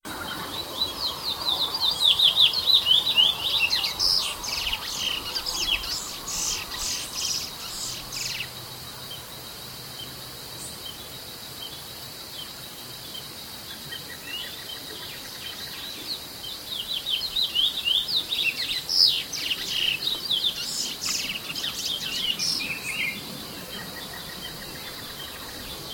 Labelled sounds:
Chestnut-bellied Seed Finch (Sporophila angolensis)
- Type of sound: song
- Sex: male
- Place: Rosário Oeste, Mato Grosso, Brazil
- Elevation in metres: 200
- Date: 2013-11-26 08:00